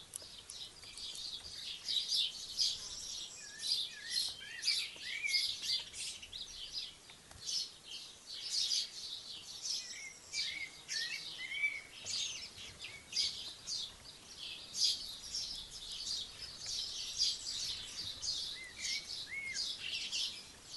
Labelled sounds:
House Sparrow (Passer domesticus)